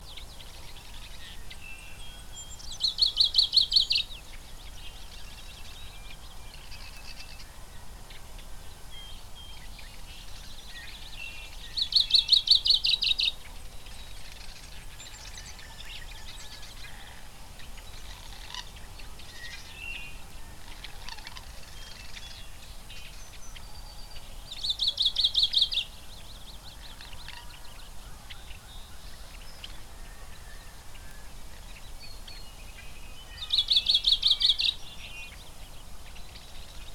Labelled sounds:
Black-polled Yellowthroat (Geothlypis speciosa)
- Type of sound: song
- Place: Almoloya marshes, México, Mexico
- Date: 2003-04-19 10:30
- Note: ID certainty 100%. (Archiv. tape 170 side A track 2 seq. A)